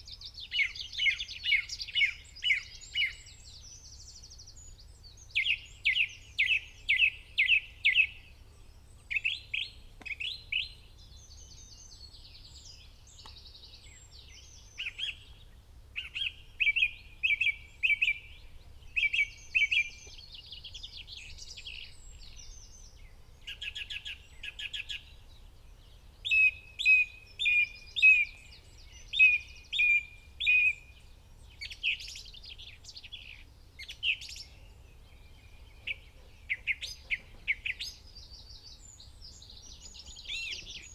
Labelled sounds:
Song Thrush (Turdus philomelos)
- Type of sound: song